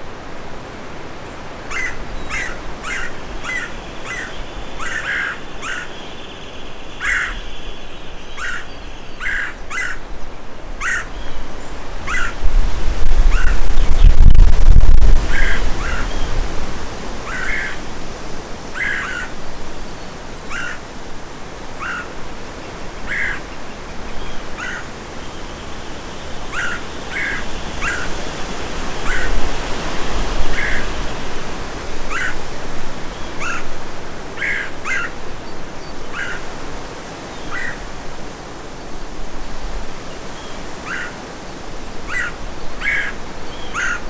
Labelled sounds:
Red-headed Woodpecker (Melanerpes erythrocephalus)
- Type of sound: call